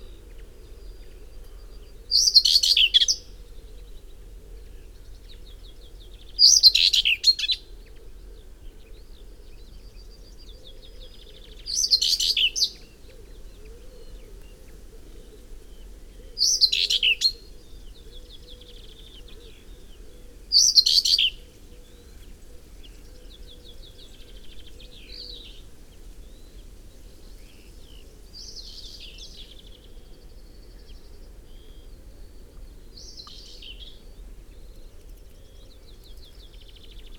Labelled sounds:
Common Whitethroat (Curruca communis)
- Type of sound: song